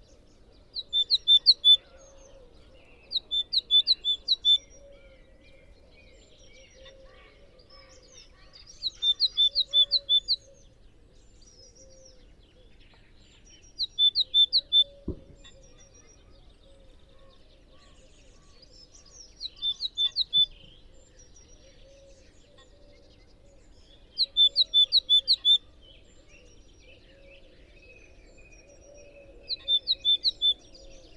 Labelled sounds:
Great Tit (Parus major)
- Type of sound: call